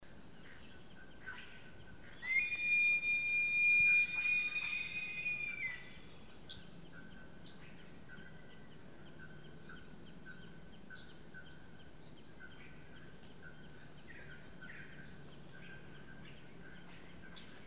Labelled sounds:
Great Black Hawk (Buteogallus urubitinga)
- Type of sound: call
- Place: Ubatuba, SP. Folha Seca., Brazil
- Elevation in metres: 30
- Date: 2010-09-05 09:00